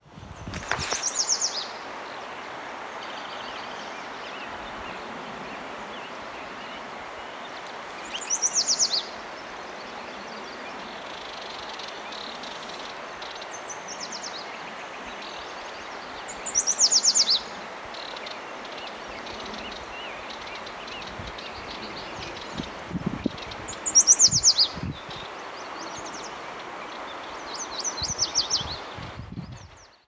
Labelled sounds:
American Yellow Warbler (Setophaga aestiva)
- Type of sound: song
- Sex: male
- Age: adult
- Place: Old St Vrain Rd, Boulder Cty, CO, United States
- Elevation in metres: 1700
- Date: 2021-05-14 8:54
- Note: natural vocalization from singing male near the top of a cotton wood, male number 2